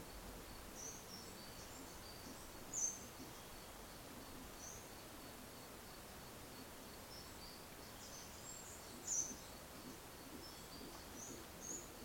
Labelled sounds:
Longuemare's Sunangel (Heliangelus clarisse)